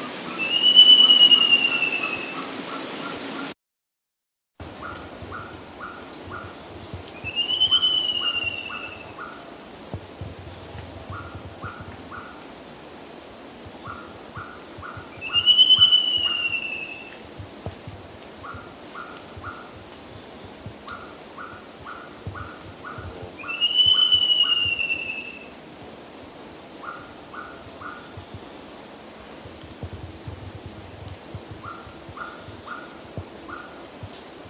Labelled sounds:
Slaty-crowned Antpitta (Grallaricula nana)